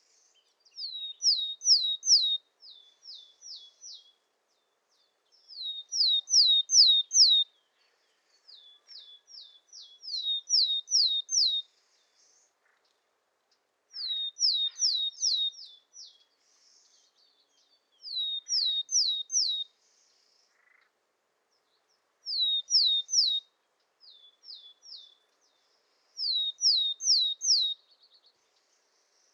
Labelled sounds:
Willow Tit (Poecile montanus)
- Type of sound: call